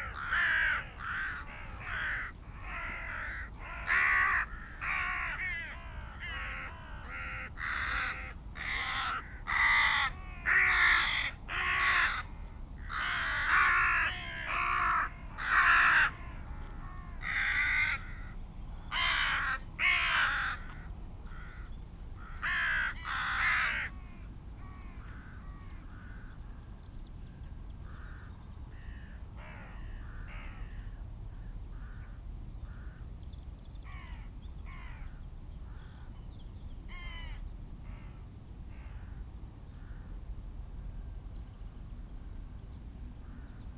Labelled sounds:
Rook (Corvus frugilegus)